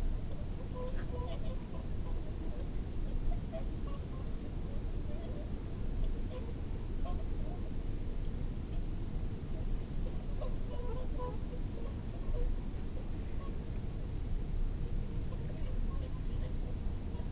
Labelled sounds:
Whooper Swan (Cygnus cygnus)